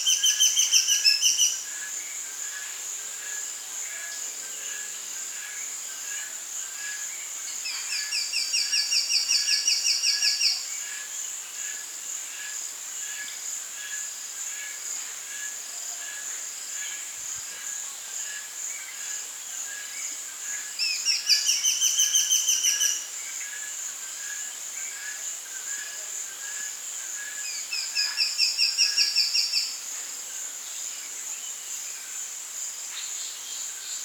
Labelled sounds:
Little Sparrowhawk (Accipiter minullus)
- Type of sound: call